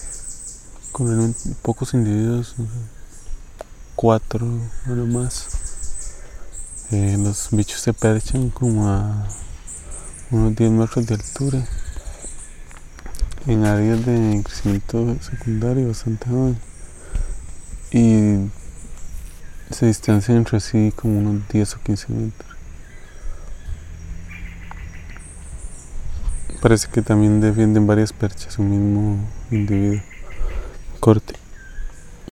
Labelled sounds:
Blue-throated Sapphire (Chlorestes eliciae)
- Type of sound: song